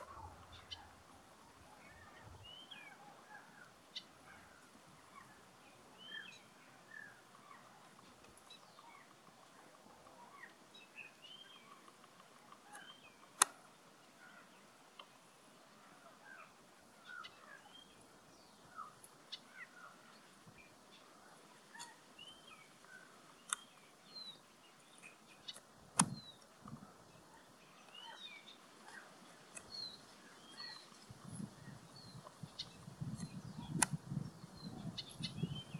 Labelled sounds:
Arabian Waxbill (Estrilda rufibarba)
- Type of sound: call
- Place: Tanomah, Tanomah, Aseer Province, Saudi Arabia
- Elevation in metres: 2200
- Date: 2018-08-10 09:00